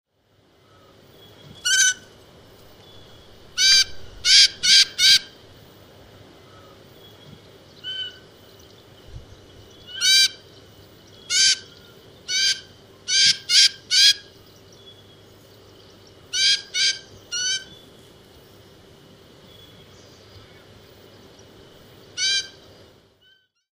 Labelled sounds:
Singing Honeyeater (Gavicalis virescens)
- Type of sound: call
- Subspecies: virescens
- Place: Sewage treatment plant, Rottnest Island, Australia
- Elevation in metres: 6
- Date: 2012-05-05 09:31